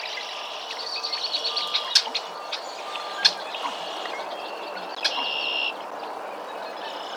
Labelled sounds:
American Bittern (Botaurus lentiginosus)
- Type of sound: song
- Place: Battelle Darby Metro Park - Wetlands, United States
- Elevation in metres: 280
- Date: 2018-05-06 08:40
- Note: Natural vocalization from wet grassy field on windy morning